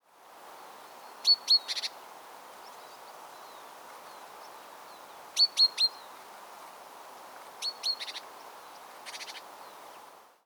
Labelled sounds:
Great Tit (Parus major)
- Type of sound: call
- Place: Tahkuranna Parish, Pärnu County, Estonia
- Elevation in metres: 0
- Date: 2023-09-26 08:30